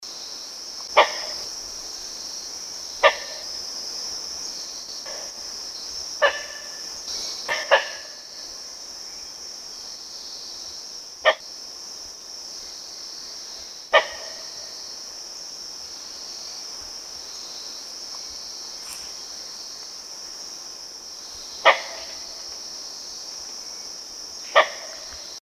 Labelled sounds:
Rufous-necked Hornbill (Aceros nipalensis)
- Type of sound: call
- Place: Zhemgang, Bhutan
- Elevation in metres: 1900
- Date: 2012-11-10 15:30
- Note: Male and female seen here flying from perch to perch